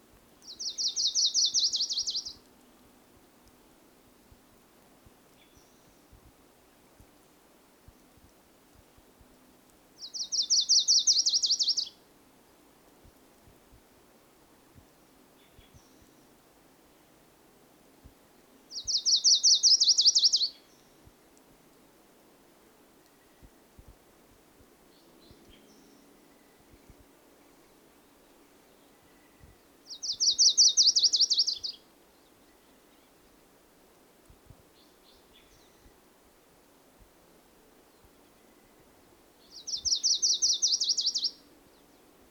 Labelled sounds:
Virginia's Warbler (Leiothlypis virginiae)
- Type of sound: song
- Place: Prescott National Forest (near Prescott), Yavapai, Arizona, United States
- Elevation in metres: 1700
- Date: 2013-04-28 08:30
- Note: Bird was singing in Ponderosa Pine/Scrub Oak woodland